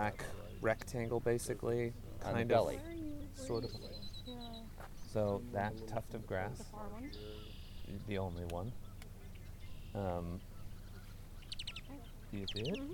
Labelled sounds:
Short-billed Dowitcher (Limnodromus griseus)
- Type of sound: call
- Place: Galloway, Atlantic, New Jersey, United States
- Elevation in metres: 0
- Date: 2021-05-14 10:00